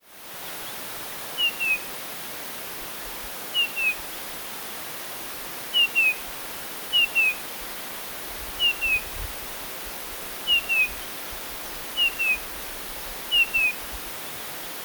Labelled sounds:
Taiwan Bullfinch (Pyrrhula owstoni)
- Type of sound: call
- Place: Taiwan, Kaohsiung City
- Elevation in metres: 3700
- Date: 2019-06-20 07:07